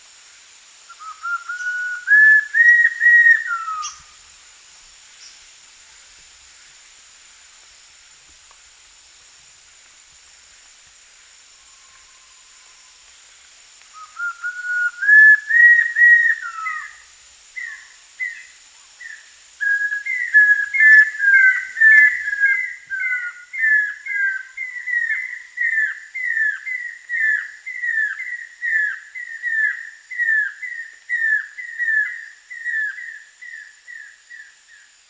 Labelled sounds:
Black-throated Wren-Babbler (Turdinus atrigularis)